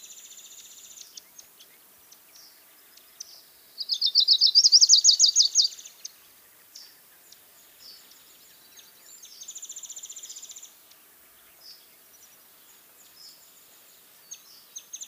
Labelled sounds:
Lucy's Warbler (Leiothlypis luciae)